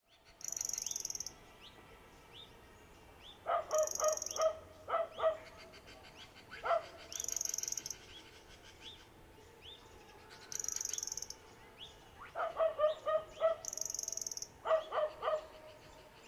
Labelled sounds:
Blue-fronted Redstart (Phoenicurus frontalis)
- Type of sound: call
- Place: Sukha, Nainital, Uttarakhand, India
- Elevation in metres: 1500
- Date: 2016-12-31 17:30